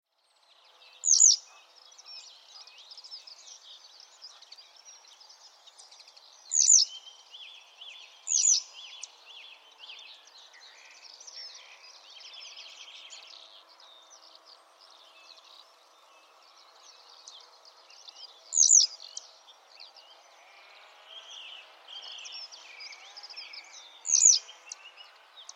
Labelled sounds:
Western Yellow Wagtail (Motacilla flava)
- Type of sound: call
- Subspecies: iberiae
- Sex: male
- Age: adult
- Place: Embalse da Fervenza, Brandomil, Zas, Galicia, Spain
- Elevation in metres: 280
- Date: 2023-04-07 09:30
- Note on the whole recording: Perched on an alder on the river bank